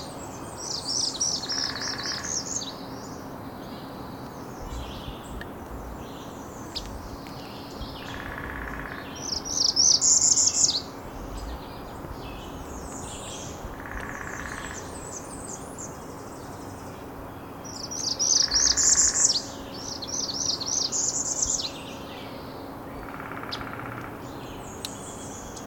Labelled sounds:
Northern Parula (Setophaga americana)
- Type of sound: song